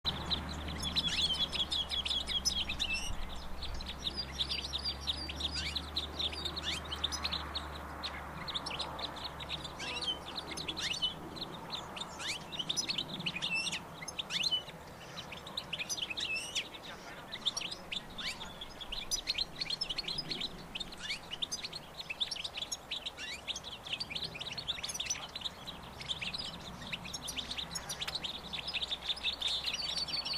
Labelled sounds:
European Goldfinch (Carduelis carduelis)
- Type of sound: call, flight call, song
- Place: refugio de la serpiente, estepa, Sevilla, Andalucía, Spain
- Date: 2015-01-10